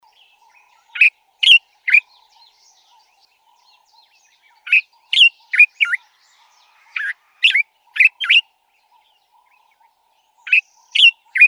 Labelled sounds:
African Red-eyed Bulbul (Pycnonotus nigricans)
- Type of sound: song
- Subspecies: nigricans
- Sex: male
- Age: adult
- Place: JB Marks Local Municipality (near Potchefstroom), Southern DC, North West, South Africa
- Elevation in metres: 1300
- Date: 1967-11-25 06:30